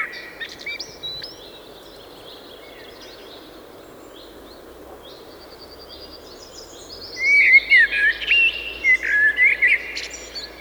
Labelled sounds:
Common Blackbird (Turdus merula)
- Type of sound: song